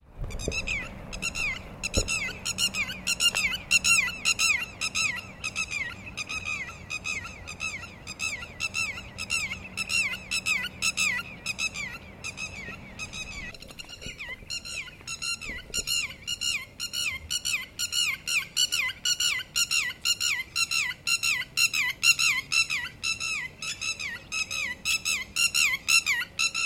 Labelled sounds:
Red-wattled Lapwing (Vanellus indicus)
- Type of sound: alarm call
- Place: Lulu Island, Abu Dhabi, United Arab Emirates
- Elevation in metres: 0
- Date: 2015-03-20 08:00